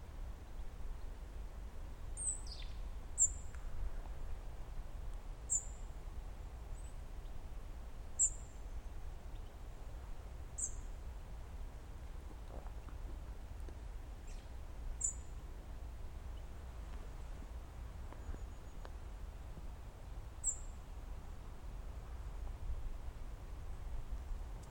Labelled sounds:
European Robin (Erithacus rubecula)